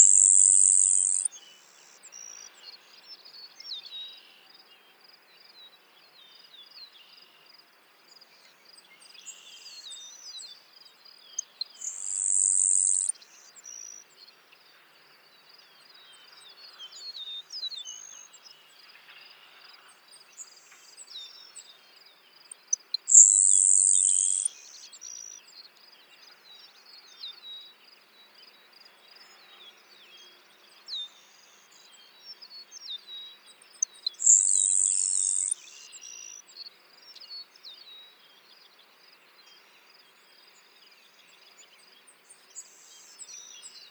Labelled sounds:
Grasshopper Sparrow (Ammodramus savannarum)
- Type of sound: song